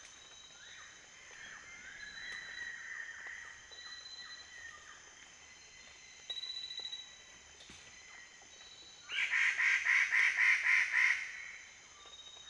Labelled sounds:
Standardwing (Semioptera wallacii)
- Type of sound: song